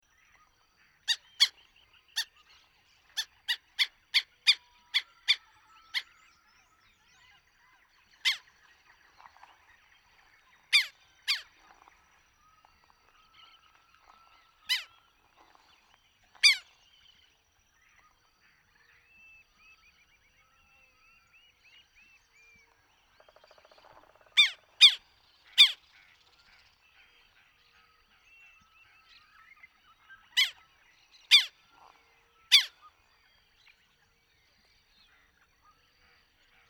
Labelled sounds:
Southern Lapwing (Vanellus chilensis)
- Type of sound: call
- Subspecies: lampronotus
- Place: Pousada Piuval, Transpantaneira km 12, MT, Brazil
- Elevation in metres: 120
- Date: 2012-10-12 06:35
- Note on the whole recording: natural vocalization; calls from a bird flying overhead and apparently alarmed by my presence, in open ranch country